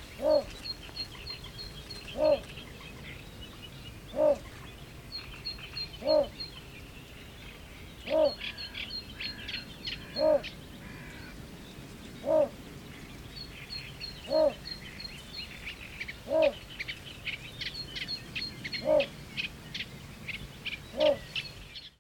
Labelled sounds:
Little Bittern (Ixobrychus minutus)
- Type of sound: song